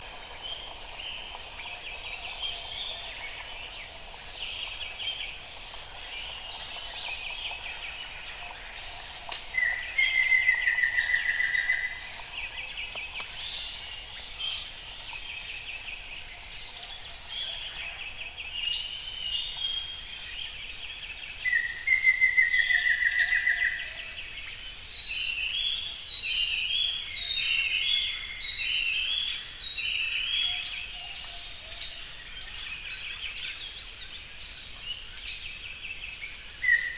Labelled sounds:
Stripe-throated Hermit (Phaethornis striigularis)
- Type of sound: song
- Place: Bonampak, Chiapas, Mexico
- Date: 2003-04-09 08:15
- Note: ID certainty 100%. (Archiv. tape 163 side A track 5 seq. A)